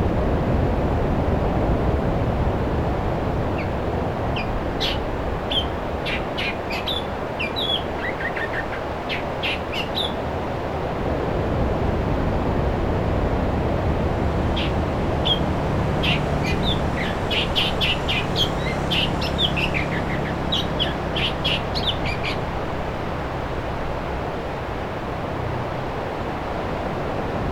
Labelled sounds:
Cook Reed Warbler (Acrocephalus kerearako)
- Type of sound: song